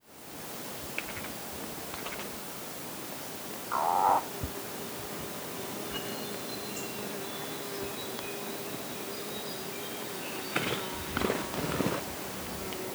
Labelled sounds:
Wagler's Toucanet (Aulacorhynchus wagleri)
- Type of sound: call
- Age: adult
- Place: Omiltemi, Chilpancingo de los Bravo, Guerrero, Mexico
- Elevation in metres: 2200
- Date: 2023-01-11 17:00
- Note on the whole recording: A trio of birds responding to playback in mixed Alder-Pine-Oak montane forest